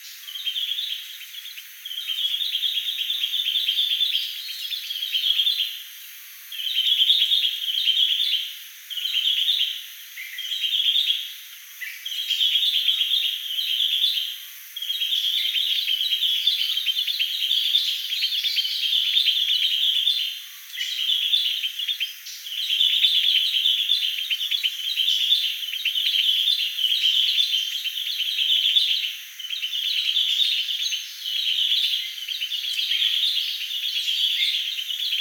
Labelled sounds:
Dapple-throat (Arcanator orostruthus)
- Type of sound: call
- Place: Vikongwa camp and general area, Ndundulu, Udzungwa Mts, Tanzania
- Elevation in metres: 1385
- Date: 2018-11-03 11:29
- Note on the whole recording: Volume increase and high pass filter applied using Audacity. Three individuals